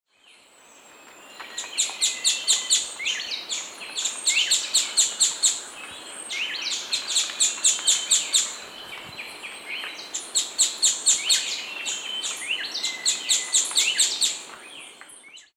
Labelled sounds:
Streak-capped Treehunter (Thripadectes virgaticeps)
- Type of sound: song
- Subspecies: sumaco
- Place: Napo: 'Cabañas San Isidro', 1-2 km SW Cosanga, Ecuador
- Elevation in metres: 2050